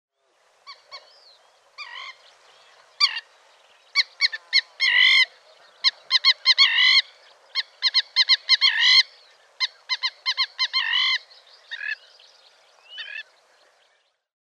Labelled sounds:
Black-winged Lapwing (Vanellus melanopterus)
- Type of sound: call
- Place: Creighton area, Kwazulu-Natal, South Africa
- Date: 2014-10-29 07:00